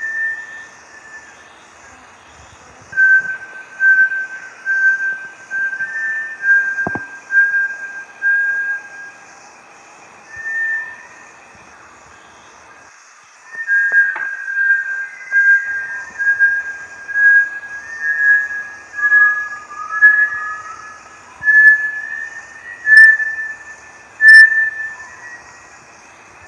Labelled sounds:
Bartlett's Tinamou (Crypturellus bartletti)